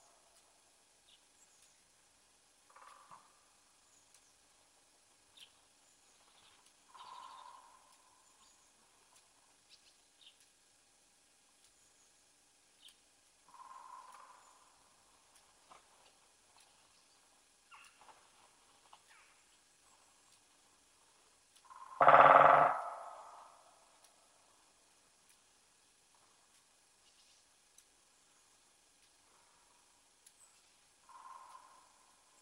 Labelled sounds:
Great Spotted Woodpecker (Dendrocopos major)